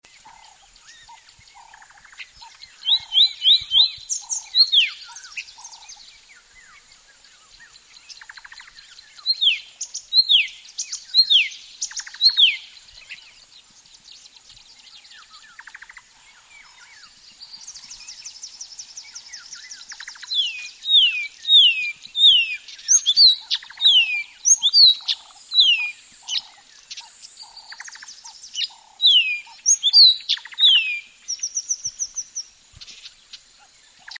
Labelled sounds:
Kalahari Scrub Robin (Cercotrichas paena)
- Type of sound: call
- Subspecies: paena
- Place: B8 rest stop (102km from Rundu), Namibia
- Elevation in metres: 1200
- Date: 2009-11-19 7:51